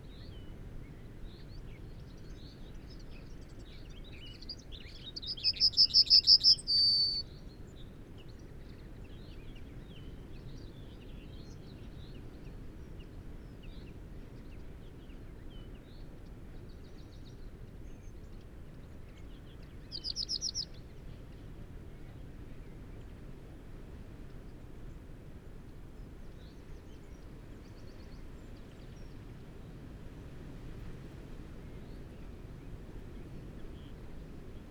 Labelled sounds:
Yellowhammer (Emberiza citrinella)
- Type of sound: song